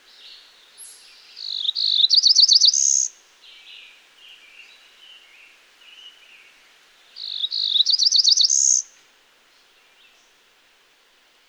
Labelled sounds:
Cerulean Warbler (Setophaga cerulea)
- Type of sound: song